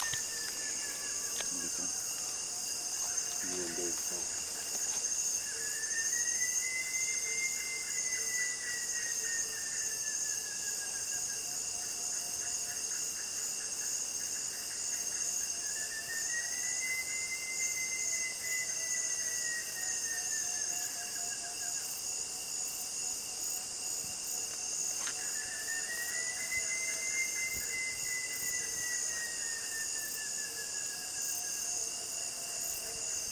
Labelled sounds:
Chocolate-backed Kingfisher (Halcyon badia)
- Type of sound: call
- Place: Walk into 'Abrafo forest'. From track W of R82. Near Odumase Abrafo. Near Kakum NP, Twifo, Central, Ghana
- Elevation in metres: 190
- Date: 2017-11-25 16:17